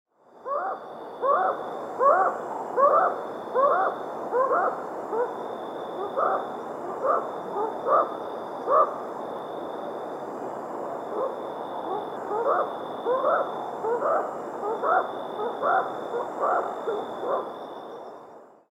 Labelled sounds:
Indian Scops Owl (Otus bakkamoena)
- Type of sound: call
- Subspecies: bakkamoena
- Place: Top Slip, Indira Gandhi National Park, Coimbatore, Tamil Nadu, India
- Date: 2002-11-26
- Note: chuntering call